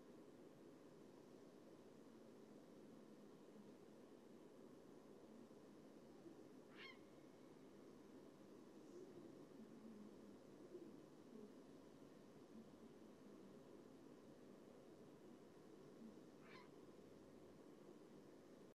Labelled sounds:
Grey Heron (Ardea cinerea)
- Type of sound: nocturnal flight call